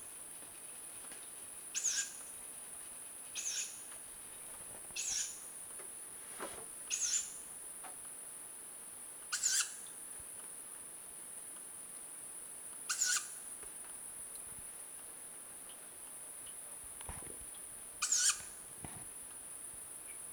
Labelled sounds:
Tawny Owl (Strix aluco)
- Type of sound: begging call
- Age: juvenile
- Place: Ronneby Municipality, Blekinge län, Sweden
- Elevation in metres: 0
- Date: 2020-06-16 02:00